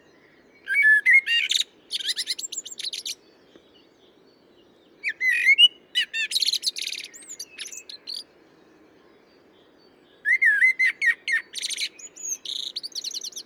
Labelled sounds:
Common Blackbird (Turdus merula)
- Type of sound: song